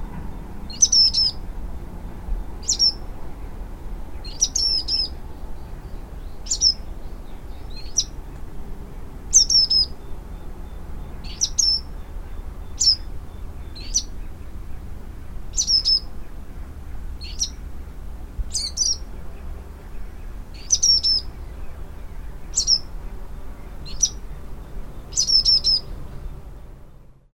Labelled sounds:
Ochraceous-breasted Flycatcher (Nephelomyias ochraceiventris)
- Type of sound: dawn song